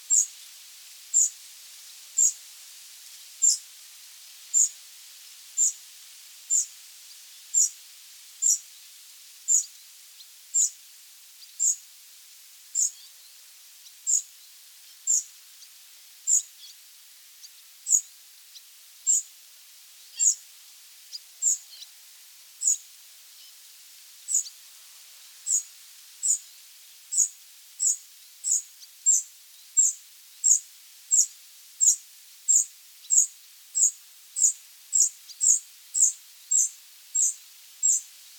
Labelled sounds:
Common Cuckoo (Cuculus canorus)
- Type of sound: begging call